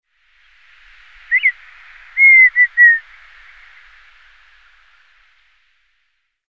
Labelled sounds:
Red-winged Tinamou (Rhynchotus rufescens)
- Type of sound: song
- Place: Perdices, Gualeguaychu, Entre Rios, Argentina
- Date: 2001-03-11